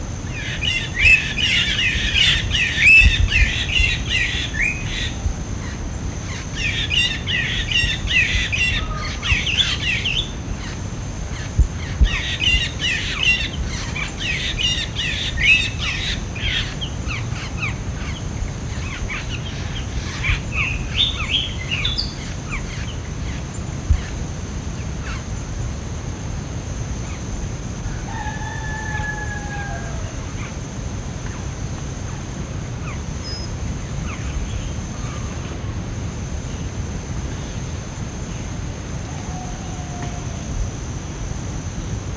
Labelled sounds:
Micronesian Starling (Aplonis opaca)
- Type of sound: call
- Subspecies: ponapensis
- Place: The Village Eco-Lodge, Pohnpei, Federated States of Micronesia, Micronesia
- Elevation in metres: 30
- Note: Junglefowl run amok on this island